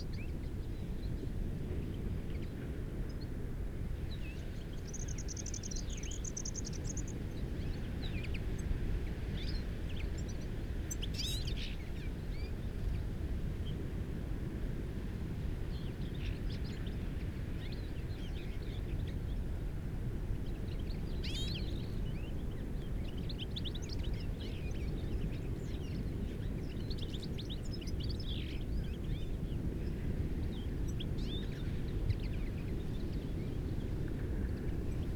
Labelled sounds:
European Goldfinch (Carduelis carduelis)